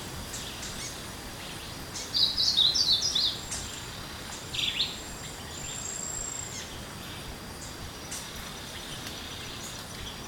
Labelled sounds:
Blackish-blue Seedeater (Amaurospiza moesta)
- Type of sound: song